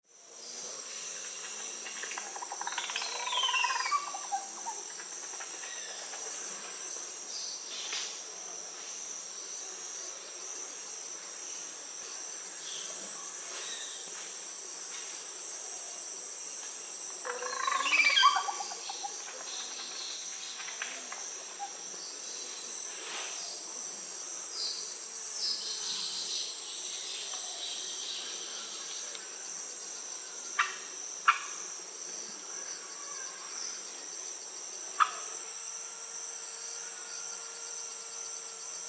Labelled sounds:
Crested Oropendola (Psarocolius decumanus)
- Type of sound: call, song
- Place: ARCC, Madre de Dios, Peru
- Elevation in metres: 240
- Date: 2013-02-27 08:18